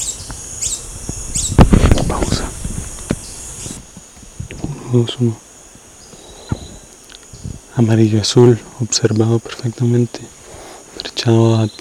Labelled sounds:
Long-billed Hermit (Phaethornis longirostris)
- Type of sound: song